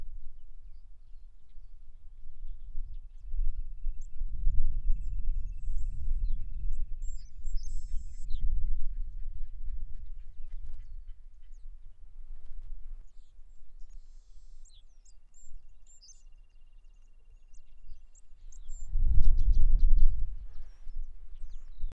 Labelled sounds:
Spotted Nothura (Nothura maculosa)
- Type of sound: song
- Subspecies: chacoensis
- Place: Presidente Hayes, Paraguay
- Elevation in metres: 120
- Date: 2016-08-29 06:33
- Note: Open field. Several birds calling in response to playback of Nothura maculosa recording XC319690